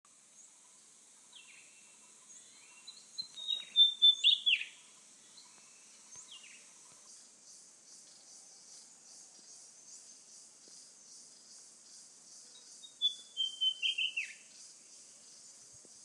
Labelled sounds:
Grey-bellied Tesia (Tesia cyaniventer)
- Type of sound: call, song
- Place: Kulaura Upazila, Moulvibazar, Sylhet District, Bangladesh
- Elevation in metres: 40
- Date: 2013-03-14 09:00